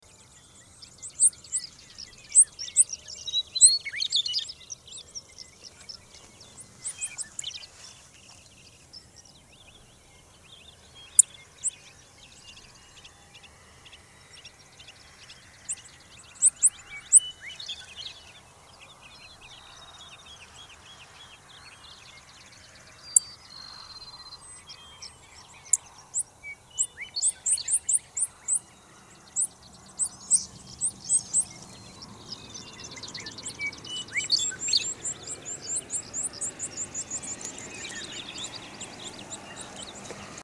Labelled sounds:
Worthen's Sparrow (Spizella wortheni)
- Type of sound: call
- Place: San Rafael, Nuevo León, Mexico
- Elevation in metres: 1900
- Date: 2016-06-09 06:55
- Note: natural vocalization; two call types from a bird perched mostly at mid-height in tall saltbushes, with a few given in flight and a few from either higher or lower in the bushes.. Individual #7 from that morning